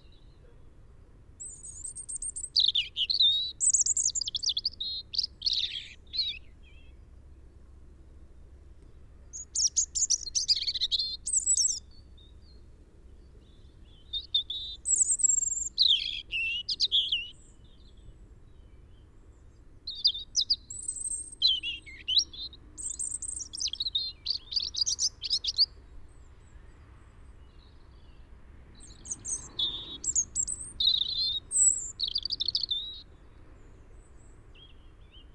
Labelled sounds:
European Robin (Erithacus rubecula)
- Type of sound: song